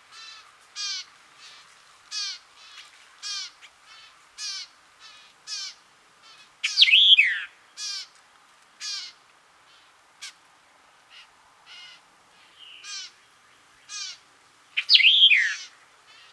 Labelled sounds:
White-eyed Vireo (Vireo griseus)